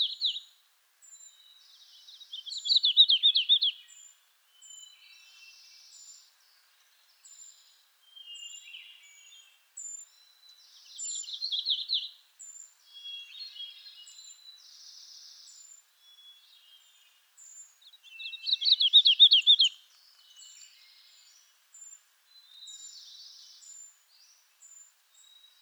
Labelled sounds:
Brown Creeper (Certhia americana)
- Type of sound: call